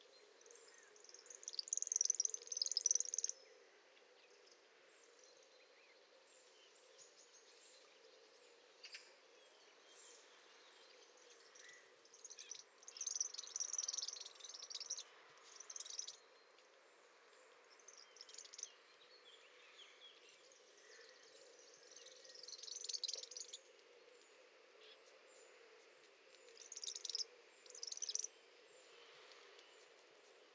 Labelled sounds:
Common Grasshopper Warbler (Locustella naevia)
- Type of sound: subsong
- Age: juvenile
- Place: Gif-sur-Yvette, Essonne, Île-de-France, France
- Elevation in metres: 70
- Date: 2020-07-26 06:00